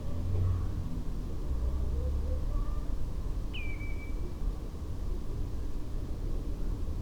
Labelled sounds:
Common Redshank (Tringa totanus)
- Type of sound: nocturnal flight call
- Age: adult
- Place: Norwich, Norfolk, England, United Kingdom
- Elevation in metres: 10
- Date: 2021-05-14 23:48